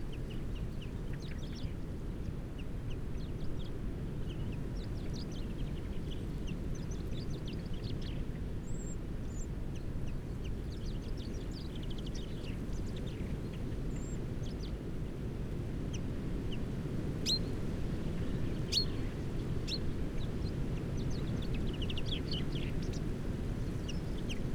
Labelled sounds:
Common Chaffinch (Fringilla coelebs)
- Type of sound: call